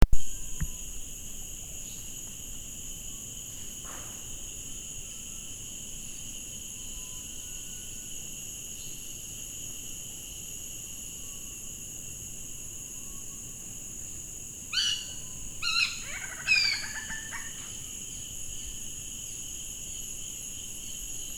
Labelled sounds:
Micronesian Megapode (Megapodius laperouse)
- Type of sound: song
- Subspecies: senex
- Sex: female, male
- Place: Crocodile Road, Peleliu, Palau
- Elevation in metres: 10
- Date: 2012-11-24 07:00